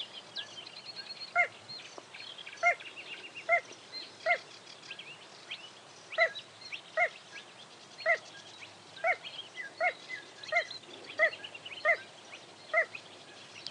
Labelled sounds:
Little Crake (Zapornia parva)
- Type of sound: song